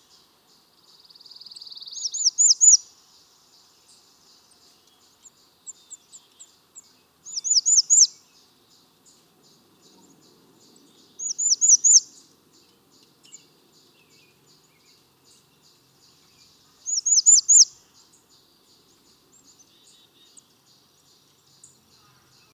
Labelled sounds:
Cape May Warbler (Setophaga tigrina)
- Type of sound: song